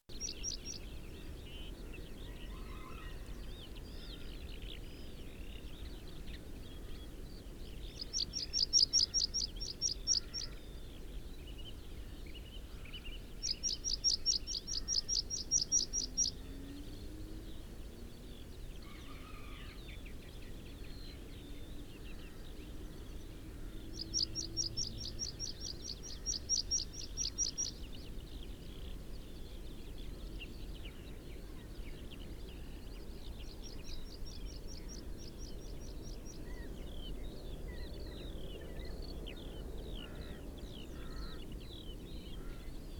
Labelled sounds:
Meadow Pipit (Anthus pratensis)
- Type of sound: song
- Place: Ryedale District (near West Heslerton), North Yorkshire, England, United Kingdom
- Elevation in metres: 170
- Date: 2018-06-05 07:10